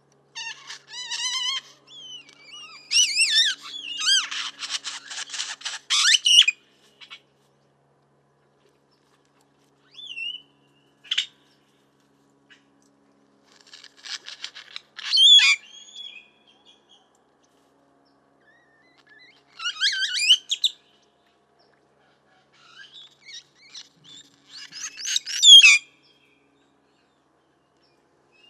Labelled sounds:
Great-tailed Grackle (Quiscalus mexicanus)